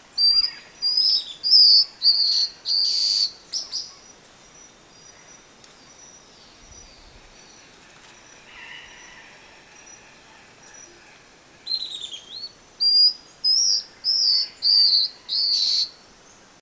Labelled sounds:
Scaled Antbird (Drymophila squamata)